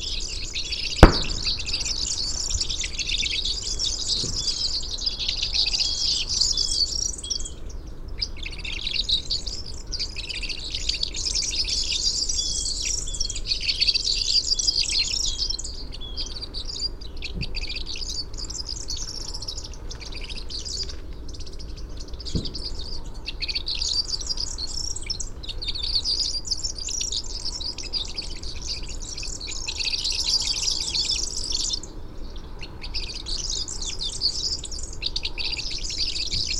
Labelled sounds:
Corn Bunting (Emberiza calandra)